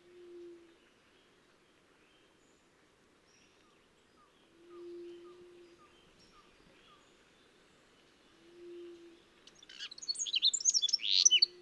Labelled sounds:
Rufous-browed Wren (Troglodytes rufociliatus)
- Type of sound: song